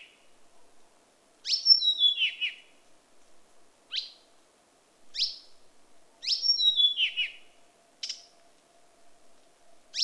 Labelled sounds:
Blyth's Reed Warbler (Acrocephalus dumetorum)